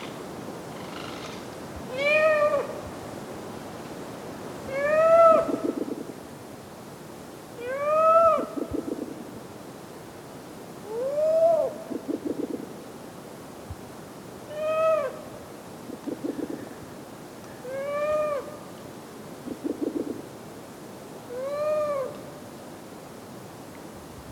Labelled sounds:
Tawny-browed Owl (Pulsatrix koeniswaldiana)